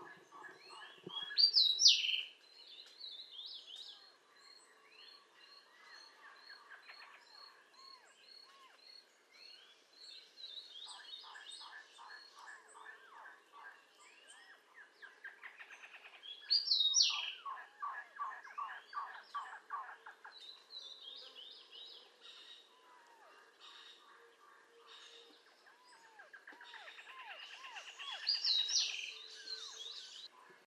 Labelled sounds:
Happy Wren (Pheugopedius felix)
- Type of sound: song